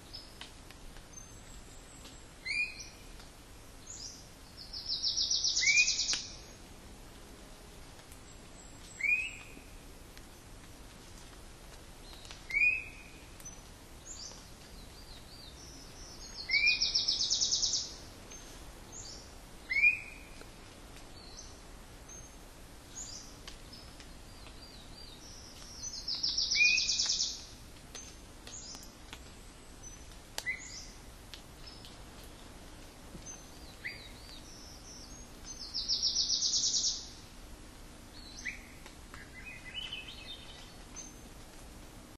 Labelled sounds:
Wilson's Warbler (Cardellina pusilla)
- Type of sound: playback-used:no